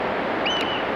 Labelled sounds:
Eurasian Oystercatcher (Haematopus ostralegus)
- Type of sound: nocturnal flight call
- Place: Île-de-Sein, Finistère, Bretagne, France
- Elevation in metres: 0
- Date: 2019-10-07 00:00